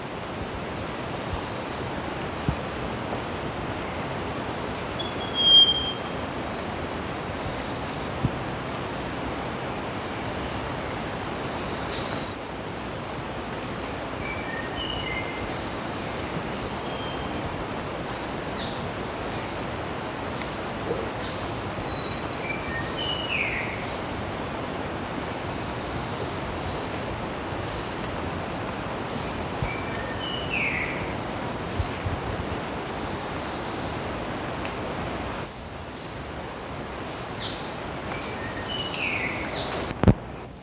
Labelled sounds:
Slaty-backed Jungle Flycatcher (Vauriella goodfellowi)
- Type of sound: song